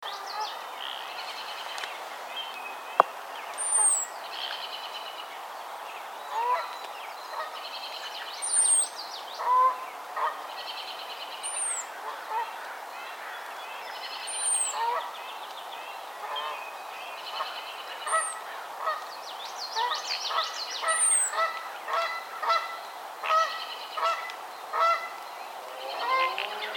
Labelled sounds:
American Robin (Turdus migratorius)
- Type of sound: call, song
- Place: Tualatin River NWR, Washington County, Oregon, United States
- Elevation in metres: 40
- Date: 2019-04-14 13:34